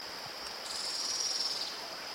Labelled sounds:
Olivaceous Woodcreeper (Sittasomus griseicapillus)
- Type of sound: song
- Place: Estación Biológica UCA., Nicaragua
- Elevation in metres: 1200
- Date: 2016-10-06 16:30